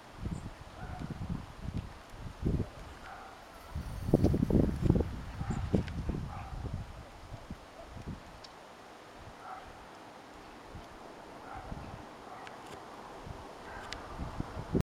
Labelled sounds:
Long-tailed Tit (Aegithalos caudatus)
- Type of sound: call